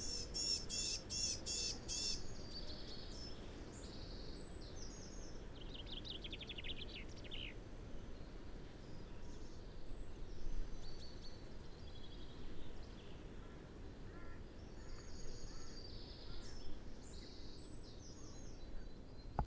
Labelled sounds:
Eurasian Blue Tit (Cyanistes caeruleus)
- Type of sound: call